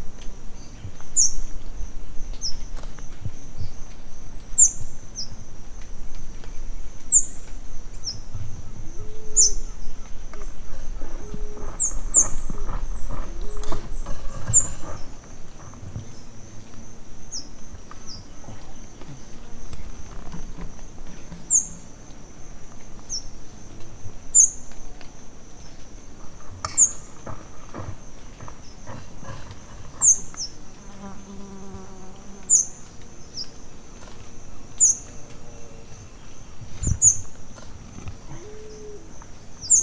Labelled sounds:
Red-legged Honeycreeper (Cyanerpes cyaneus)
- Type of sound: song